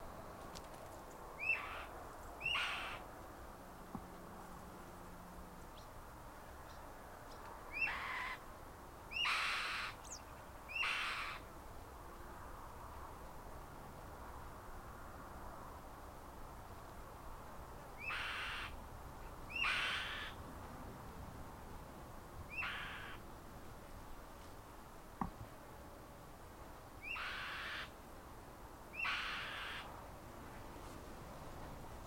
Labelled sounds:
Black-winged Kite (Elanus caeruleus)
- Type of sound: call
- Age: juvenile
- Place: Arrondissement de la Rochelle (near Charron), Charente-Maritime, Nouvelle-Aquitaine, France
- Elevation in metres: 0
- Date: 2020-09-08 10:00
- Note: Juvénile calling at the nest